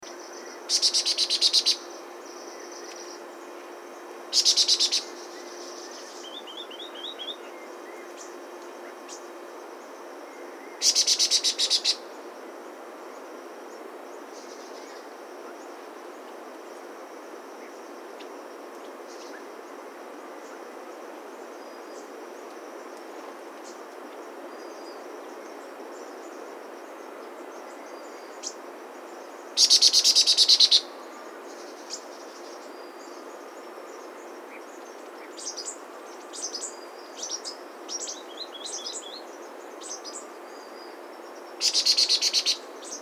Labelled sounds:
Streak-throated Barwing (Actinodura waldeni)
- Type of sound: call
- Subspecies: daflaensis
- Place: Mishmi Hills, rd up to Muyudia hotel, Arunachal Pradesh, India
- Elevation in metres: 1900
- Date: 2013-04-13 16:22
- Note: Same bird as on XC157686